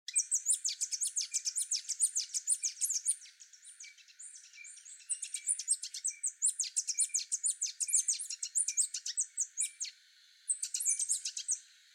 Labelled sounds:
Bicolored Conebill (Conirostrum bicolor)
- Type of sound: song
- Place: Rio Itanhaém, Itanhaém, São Paulo, Brazil
- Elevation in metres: 10
- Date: 2016-12-11 09:30